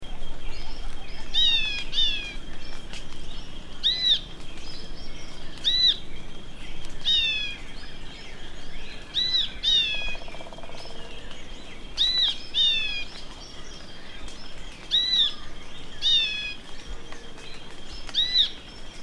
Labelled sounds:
Orange-bellied Euphonia (Euphonia xanthogaster)
- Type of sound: song
- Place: Reserva Ecológica de Guapi Açu (REGUA), RJ, Brazil
- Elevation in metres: 30
- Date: 2014-09-24 05:30
- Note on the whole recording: Extended cut of natural song at dawn from bird in early secondary growth around main wetland pond